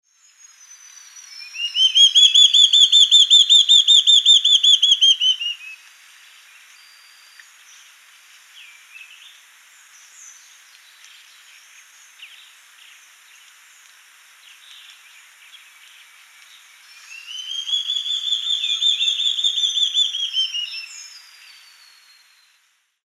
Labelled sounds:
Large-tailed Antshrike (Mackenziaena leachii)
- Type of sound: song
- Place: Argentina RP Mocona, Misiones, Argentina